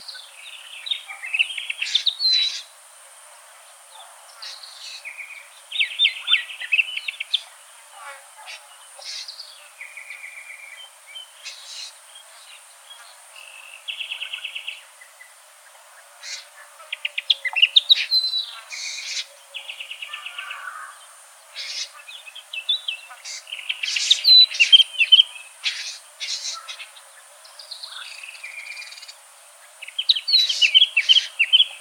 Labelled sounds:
Chestnut-vented Warbler (Curruca subcoerulea)
- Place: City of Matlosana (near Klerksdorp), Southern DC, North West, South Africa
- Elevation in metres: 1400
- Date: 2020-12-31 17:00
- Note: Bird calling from large tree